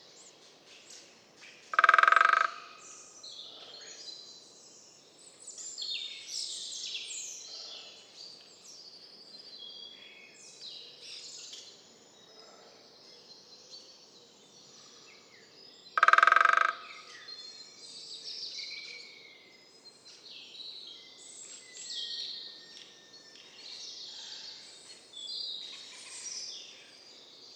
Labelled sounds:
Great Spotted Woodpecker (Dendrocopos major)
- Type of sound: drumming
- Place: Ville-d'Avray, Hauts-de-Seine, Île-de-France, France
- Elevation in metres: 150
- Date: 2020-03-18 07:00